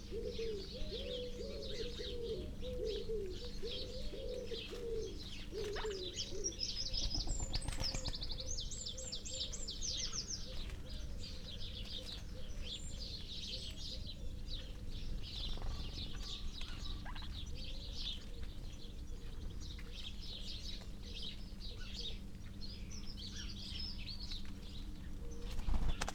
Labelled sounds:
Common Starling (Sturnus vulgaris)